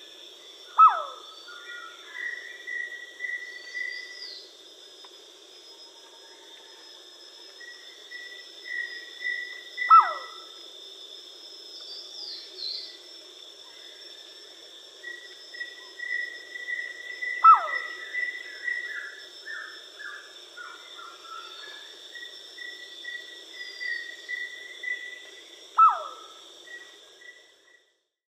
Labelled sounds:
Malayan Banded Pitta (Hydrornis irena)